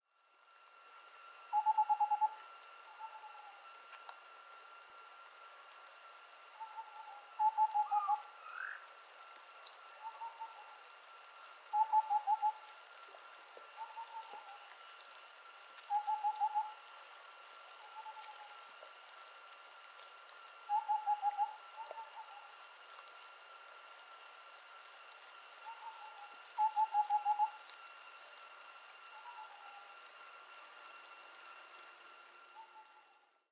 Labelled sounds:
White-browed Scimitar Babbler (Pomatorhinus schisticeps)
- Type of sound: song
- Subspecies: klossi
- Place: Bokor National Park, road up to top, Kampot Province, Cambodia
- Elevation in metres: 750
- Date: 2022-10-01 09:00